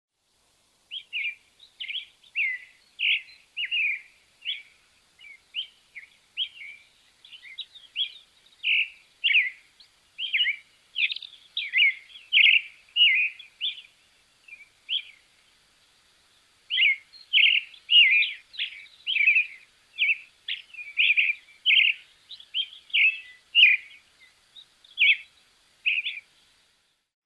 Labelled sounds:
Creamy-bellied Thrush (Turdus amaurochalinus)
- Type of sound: song
- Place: Reserva Otamendi, Campana, Buenos Aires, Argentina
- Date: 2001-11-20